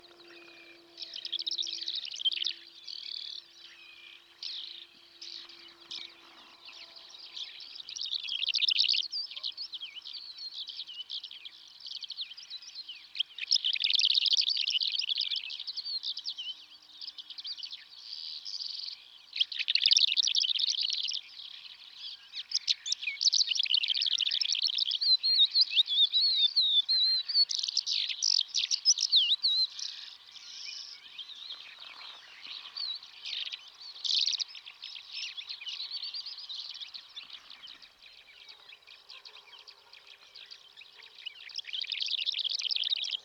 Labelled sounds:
Mediterranean Short-toed Lark (Alaudala rufescens)
- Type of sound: call, song
- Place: Campo de Belchite (near Codo), Zaragoza, Aragon, Spain
- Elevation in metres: 260
- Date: 2022-05-18 06:00